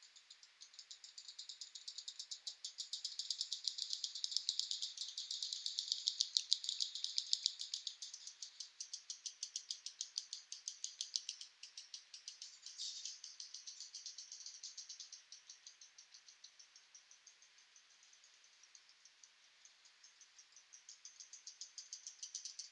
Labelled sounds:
Himalayan Swiftlet (Aerodramus brevirostris)
- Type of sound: call